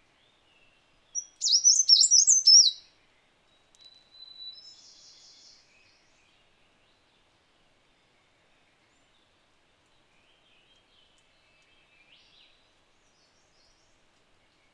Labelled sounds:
Grey-hooded Warbler (Phylloscopus xanthoschistos)
- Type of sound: song